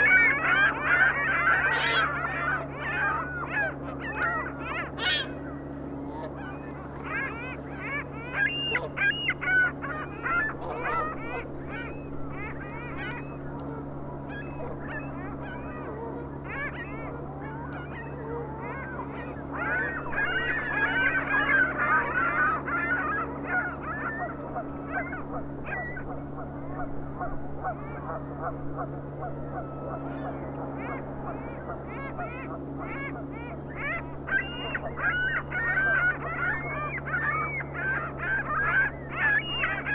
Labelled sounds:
Ring-billed Gull (Larus delawarensis)
- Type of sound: call